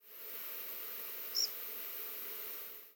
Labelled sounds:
European Pied Flycatcher (Ficedula hypoleuca)
- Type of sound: nocturnal flight call
- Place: Bardanac (near Pessac), Gironde, Nouvelle-Aquitaine, France
- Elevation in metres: 30
- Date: 2021-08-15 04:30